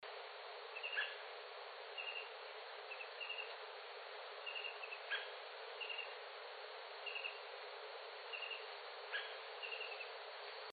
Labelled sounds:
White-winged Cotinga (Xipholena atropurpurea)
- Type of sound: call
- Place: Fazenda Bananeiras, Estação Ecológica de Murici, State of Alagoas, Brazil
- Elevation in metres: 550
- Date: 2010-04-25 06:30